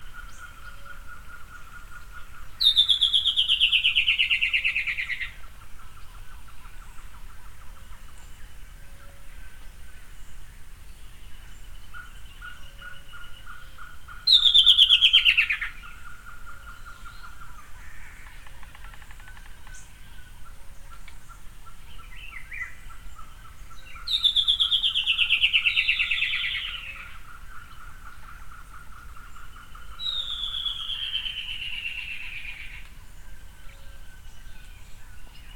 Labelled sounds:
White-bellied Antbird (Myrmeciza longipes)
- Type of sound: song
- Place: Gavilan road, Amazonas 100 -, Venezuela
- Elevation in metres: 150
- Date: 1997-03-28 07:30